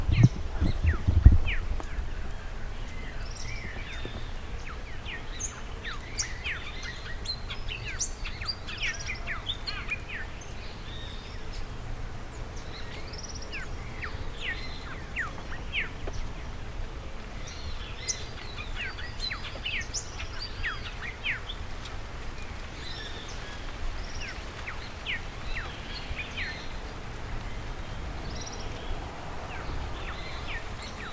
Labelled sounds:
Olivaceous Saltator (Saltator olivascens)
- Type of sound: song
- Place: Boa Vista, Boa Vista, Roraima, Brazil
- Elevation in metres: 70
- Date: 2017-01-27 17:00